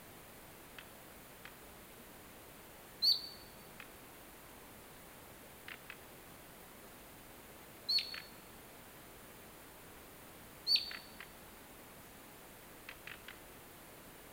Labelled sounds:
Thrush Nightingale (Luscinia luscinia)
- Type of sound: alarm call